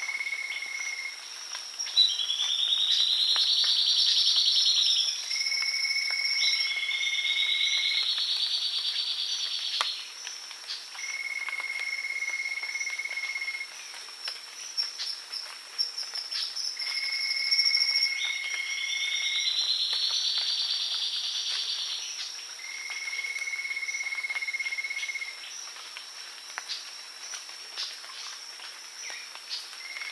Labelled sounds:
Trilling Gnatwren (Ramphocaenus melanurus)